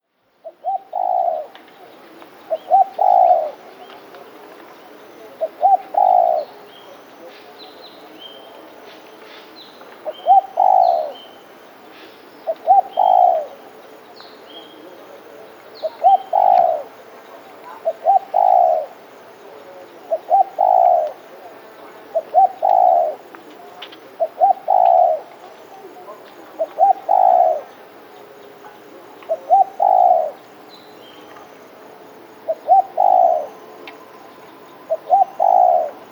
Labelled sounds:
Spotted Dove (Spilopelia chinensis)
- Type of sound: song
- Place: Huay Sala Reservoir, Muang Yai, Wiang Kaen District, Chiang Rai, Thailand
- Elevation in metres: 440
- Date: 2022-12-01 17:23
- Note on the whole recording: Typical call at beginning, then a different song from 1:04